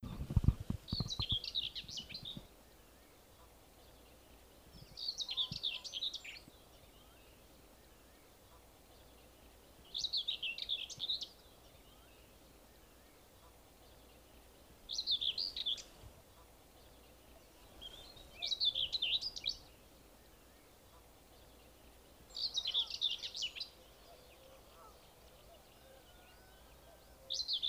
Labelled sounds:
Common Whitethroat (Curruca communis)
- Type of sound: song
- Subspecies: communis
- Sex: male
- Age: adult
- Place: Lexmond, Vijfheerenlanden, Zuid-Holland, Netherlands
- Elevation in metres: 0
- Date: 2020-05-17 08:15